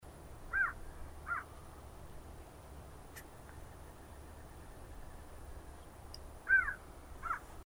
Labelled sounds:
Lined Antshrike (Thamnophilus tenuepunctatus)
- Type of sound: call
- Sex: male
- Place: Florencia, Caquetá, Colombia
- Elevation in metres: 1400
- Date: 2020-06-08 14:30